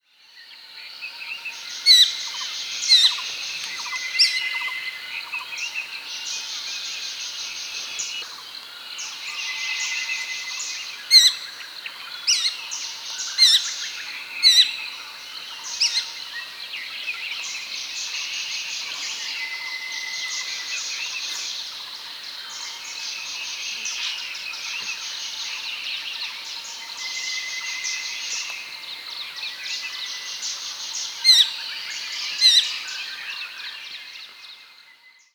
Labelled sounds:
Bronzed Drongo (Dicrurus aeneus)
- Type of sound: call
- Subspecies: aeneus
- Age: juvenile
- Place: Thikhong Substation, Thung Yai Naresuan Wildlife Sanctuary, Thailand
- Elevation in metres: 800
- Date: 2017-04-16 07:00